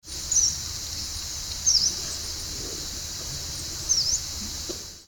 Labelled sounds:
Yellow-browed Warbler (Phylloscopus inornatus)
- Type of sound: call
- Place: Örudden, Torö, Sweden
- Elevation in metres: 0
- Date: 2019-10-08 10:40